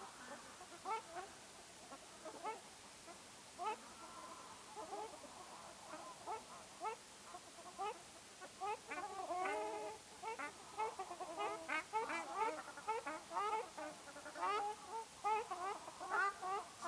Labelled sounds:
Ruddy Shelduck (Tadorna ferruginea)
- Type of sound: call